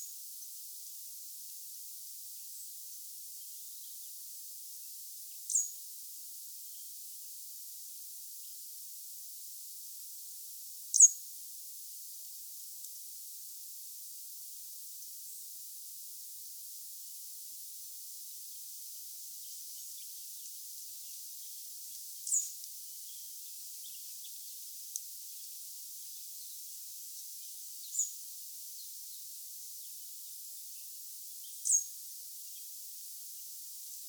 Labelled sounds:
Red Warbler (Cardellina rubra)
- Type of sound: call